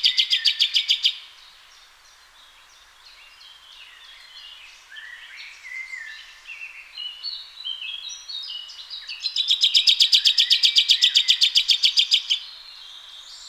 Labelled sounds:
Common Chaffinch (Fringilla coelebs)